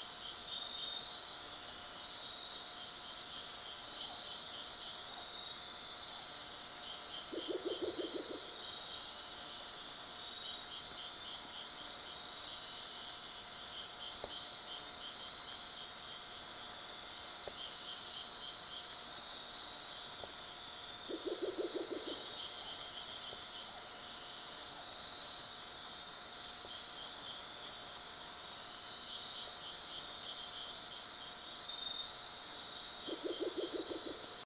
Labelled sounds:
Spectacled Owl (Pulsatrix perspicillata)
- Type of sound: song